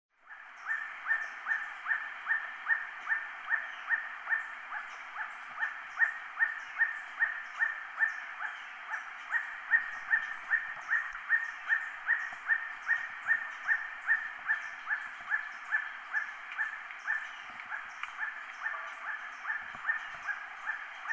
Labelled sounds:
Emerald Toucanet (Aulacorhynchus prasinus)
- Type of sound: song
- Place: Morazan, El Salvador
- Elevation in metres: 1400
- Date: 2014-01-15
- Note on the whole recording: Amplified recording. Recorded at Cerro Cacahuatique Natural Protected Area